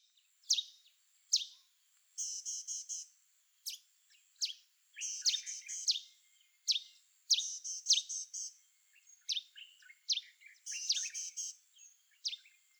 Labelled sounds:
Rufescent Prinia (Prinia rufescens)
- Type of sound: alarm call, call
- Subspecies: beavani
- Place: Phou Phanang, Vientiane Prefecture, Laos
- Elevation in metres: 260
- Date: 2020-07-26 06:30
- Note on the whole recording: Several birds (3-5) together, probably a family group, two types of vocalisations (scoldding call and loud "chwep" call)